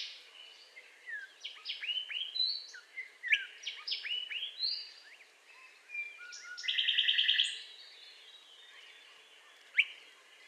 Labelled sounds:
Sinaloa Wren (Thryophilus sinaloa)
- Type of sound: song